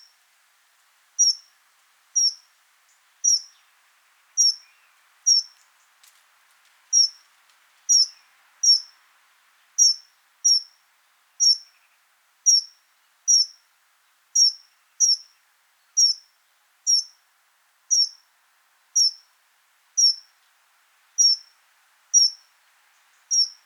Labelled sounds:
Dunnock (Prunella modularis)
- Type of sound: call